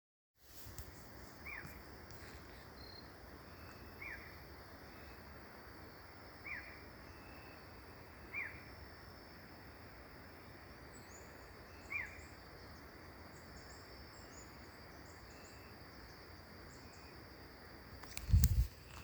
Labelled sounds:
Barred Forest Falcon (Micrastur ruficollis)
- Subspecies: interstes
- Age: adult
- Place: El Descanso, km55, Valle de Anchicaya, Colombia
- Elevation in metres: 1300
- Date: 2021-10-02 06:00